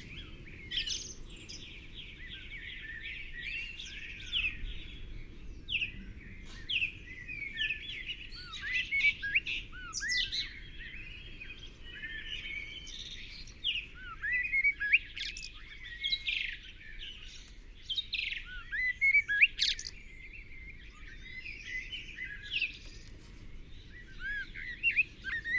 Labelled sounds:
Common Blackbird (Turdus merula)
- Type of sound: song